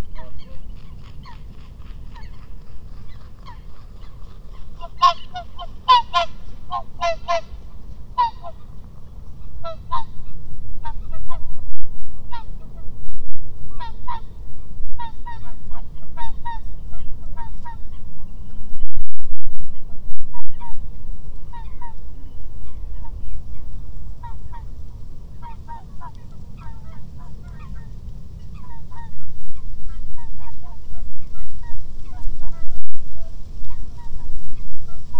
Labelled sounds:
Whooper Swan (Cygnus cygnus)
- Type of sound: call, flight call
- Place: Tacumshin Lake (East End), County Wexford, Ireland
- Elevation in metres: 0
- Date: 2023-03-05 06:00
- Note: Several flying over mike. Prolonged